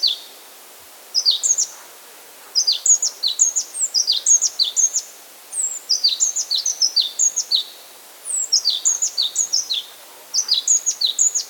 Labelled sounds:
African Blue Tit (Cyanistes teneriffae)
- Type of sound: call